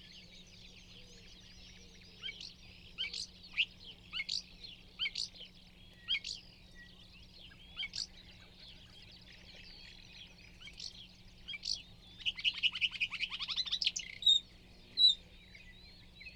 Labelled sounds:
Marsh Warbler (Acrocephalus palustris)
- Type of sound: song